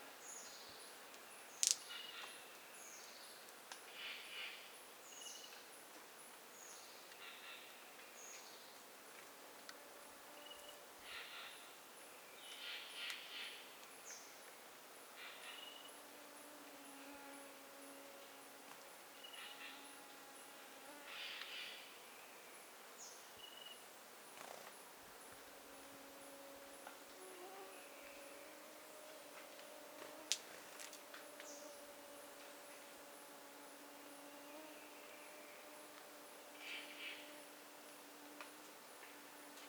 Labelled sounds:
Bronze-olive Pygmy Tyrant (Pseudotriccus pelzelni)